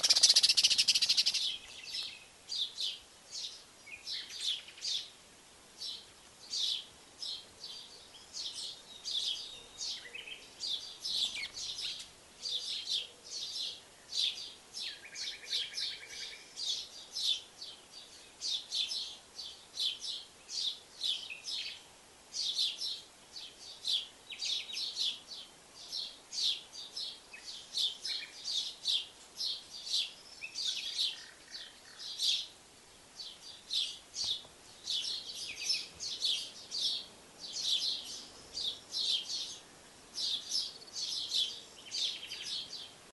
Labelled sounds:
House Sparrow (Passer domesticus)